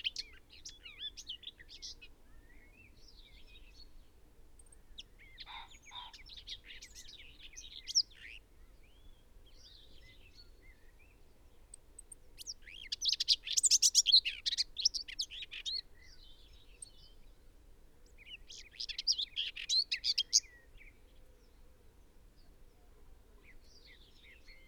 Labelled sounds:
Common Whitethroat (Curruca communis)
- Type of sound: song